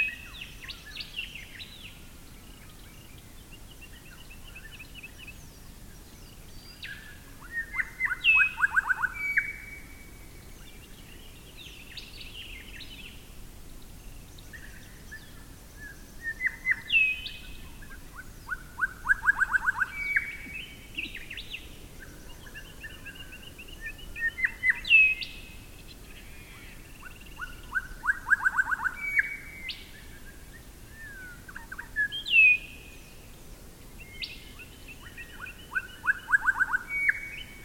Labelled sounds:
Grey Shrikethrush (Colluricincla harmonica)
- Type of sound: dawn song